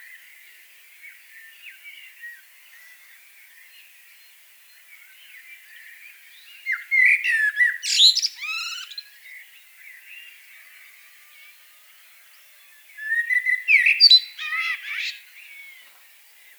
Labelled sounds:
Common Blackbird (Turdus merula)